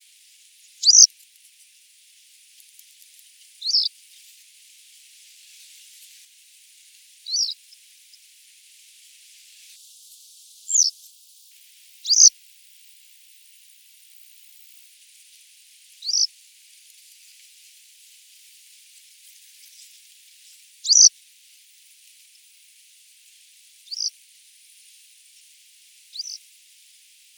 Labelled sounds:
Western Yellow Wagtail (Motacilla flava)
- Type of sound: flight call
- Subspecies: cinereocapilla
- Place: Diaccia Botrona marsh, Castiglione della Pescaia, Italy
- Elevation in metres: 0
- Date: 2010-06-21 18:30